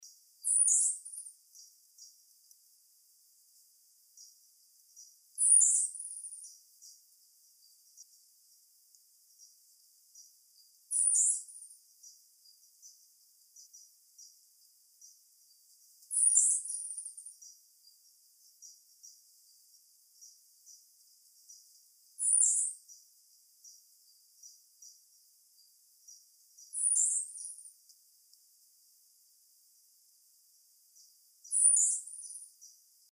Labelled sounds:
Uniform Finch (Haplospiza unicolor)
- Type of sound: song
- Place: Barão de Cocais, Minas Gerais State, Brazil
- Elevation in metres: 1
- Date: 2010-06-08 10:23